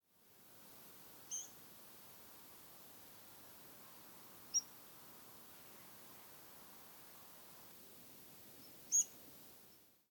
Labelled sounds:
Tree Pipit (Anthus trivialis)
- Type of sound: call
- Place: Nordvik, Bergen, Vestland, Norway
- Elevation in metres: 20
- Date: 2021-08-26 13:00